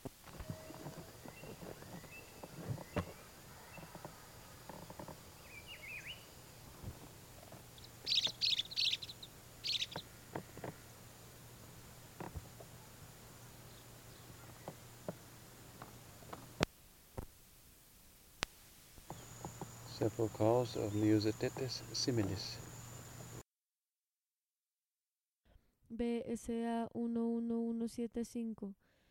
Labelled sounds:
Social Flycatcher (Myiozetetes similis)
- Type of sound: song